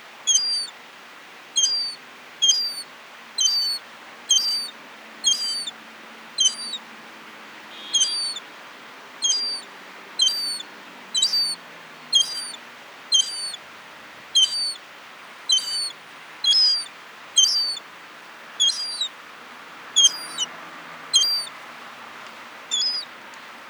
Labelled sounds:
Lesser Black-backed Gull (Larus fuscus)
- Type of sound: begging call